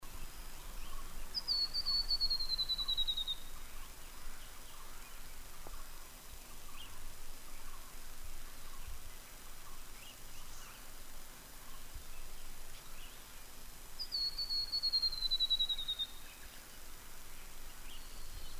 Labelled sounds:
Grey-throated Babbler (Stachyris nigriceps)
- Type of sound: song
- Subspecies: davisoni
- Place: Fraser's Hill, Pahang, Malaysia
- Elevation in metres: 1150
- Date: 2011-09-10 08:30